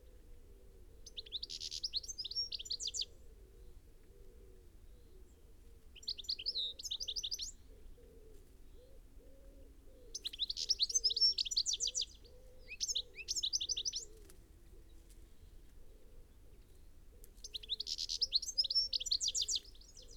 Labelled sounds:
European Goldfinch (Carduelis carduelis)
- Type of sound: song